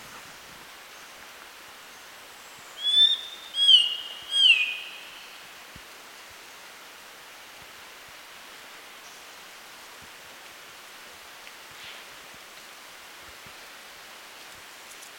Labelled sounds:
Black-winged Cuckooshrike (Lalage melaschistos)
- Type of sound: song
- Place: Below Bompu Camp, Eaglenest at 1800 meters, India
- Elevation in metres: 1900
- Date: 2017-03-06 12:00
- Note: In tree a few 100m above the camp at 2000m